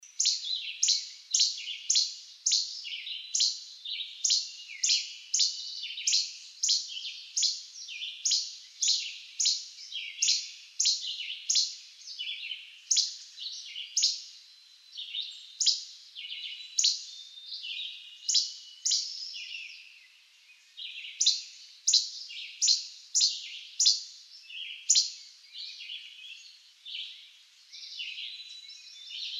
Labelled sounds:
Least Flycatcher (Empidonax minimus)
- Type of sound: song
- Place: Swan Lake Provincial Park, British Columbia, Canada
- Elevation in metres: 750
- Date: 2014-06-14 05:09